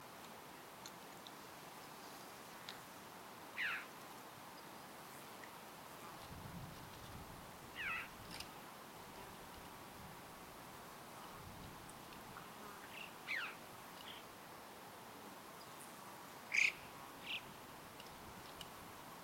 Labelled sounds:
Alpine Chough (Pyrrhocorax graculus)
- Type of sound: call, flight call
- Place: Lées-Athas, Pyrénées-Atlantiques, Nouvelle-Aquitaine, France
- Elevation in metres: 1500
- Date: 2020-07-25 13:00
- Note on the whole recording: Peaks, cliffs and alpine grasslands